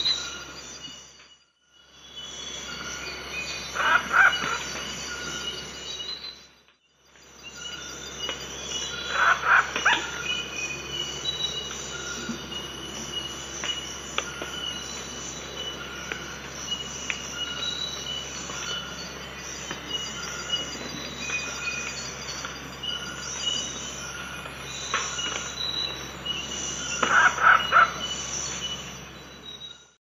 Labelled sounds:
Chestnut Woodpecker (Celeus elegans)
- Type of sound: call